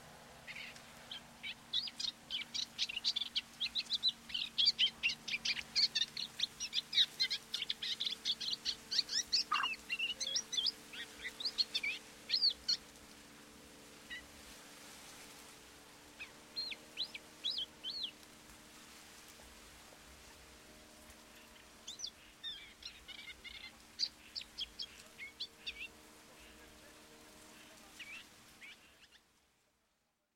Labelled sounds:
Moustached Warbler (Acrocephalus melanopogon)
- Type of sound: song
- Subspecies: melanopogon
- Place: Mauguio, Hérault, Occitanie, France
- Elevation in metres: 0
- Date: 2018-11-16 13:00
- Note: A song in november, by a warm and sunny day